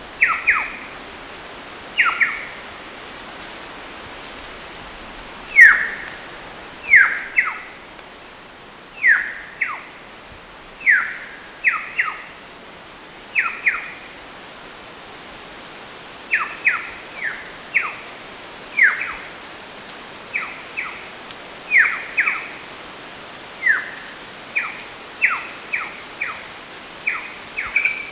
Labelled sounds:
Cayenne Jay (Cyanocorax cayanus)
- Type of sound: call
- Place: Surama Ecolodge, Guyana
- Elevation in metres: 130
- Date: 2012-11-01 11:00